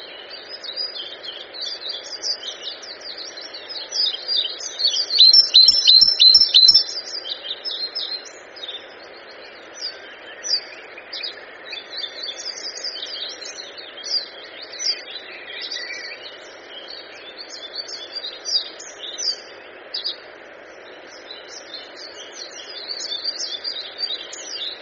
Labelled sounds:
European Pied Flycatcher (Ficedula hypoleuca)
- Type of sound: song